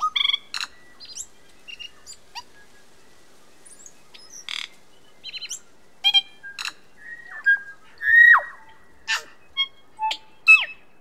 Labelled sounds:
Tui (Prosthemadera novaeseelandiae)
- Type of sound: song